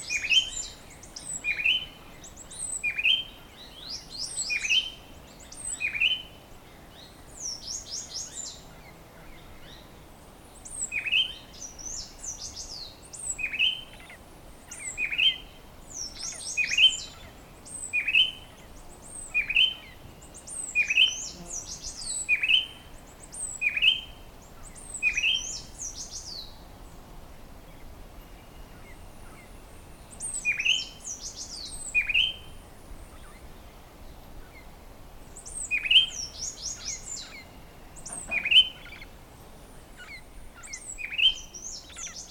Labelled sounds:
Grey-breasted Wood Wren (Henicorhina leucophrys)